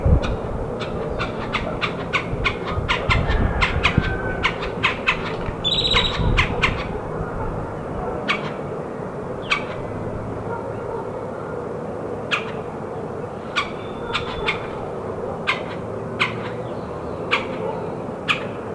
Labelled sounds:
Velasquez's Woodpecker (Melanerpes santacruzi)
- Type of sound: call
- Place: Xalapa Enríquez, Xalapa, Veracruz, Mexico
- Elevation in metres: 1400
- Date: 2016-02-05 09:30
- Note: Periurban area near to parque El Haya. ELHAYA2654Melanerpes_aurifrons